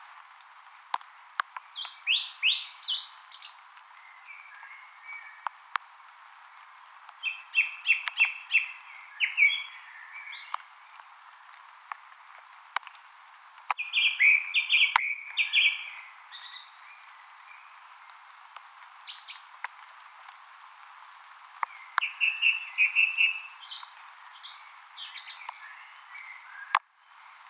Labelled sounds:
Song Thrush (Turdus philomelos)
- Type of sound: song
- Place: Augsburg, Hugenotten Weg -7brusta.nihol, Germany
- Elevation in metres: 500
- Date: 2016-05-23 20:00